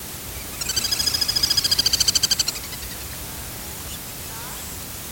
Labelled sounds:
Little Grebe (Tachybaptus ruficollis)
- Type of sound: begging call, song
- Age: adult
- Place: Nallambakkam, Kanchipuram, Tamil Nadu, India
- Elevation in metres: 40
- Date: 2020-09-27 10:00